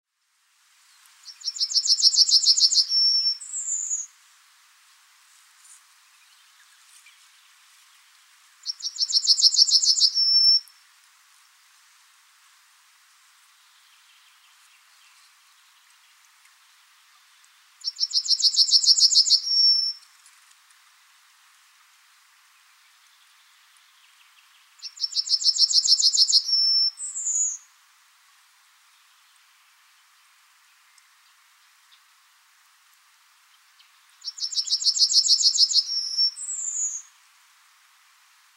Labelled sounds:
Yellowhammer (Emberiza citrinella)
- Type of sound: song
- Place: Lümanda vald, Saaremaa, Estonia
- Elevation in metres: 0
- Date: 2017-06-23 17:54
- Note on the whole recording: Song type BC. Recorded from webcam Beaver (Kobras), Lümanda vald, Saaremaa, Estonia